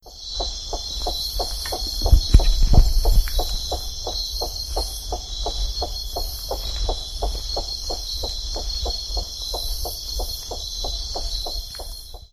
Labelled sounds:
Sumba Boobook (Ninox rudolfi)
- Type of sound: song
- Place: Katikutana Selatan, Kabupaten Sumba Tengah, Nusa Tenggara Timur, Indonesia
- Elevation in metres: 440
- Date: 2016-04-20 08:00